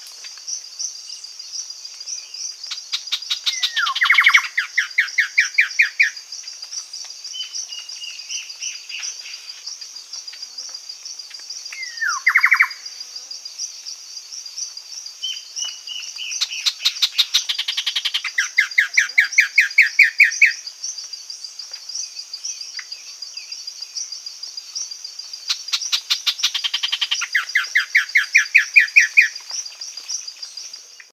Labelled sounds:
Chattering Gnatwren (Ramphocaenus sticturus)